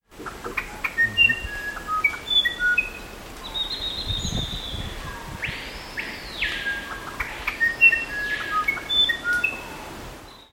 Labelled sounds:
Musician Wren (Cyphorhinus arada)
- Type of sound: song
- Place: Rio Grande forest reserve, Bolívar, Venezuela
- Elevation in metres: 160
- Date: 2006-01-10 00:00